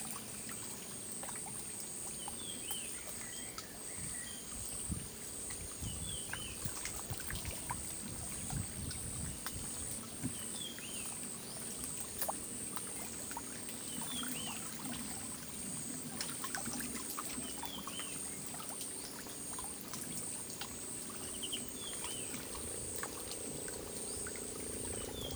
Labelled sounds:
Puff-throated Babbler (Pellorneum ruficeps)
- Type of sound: song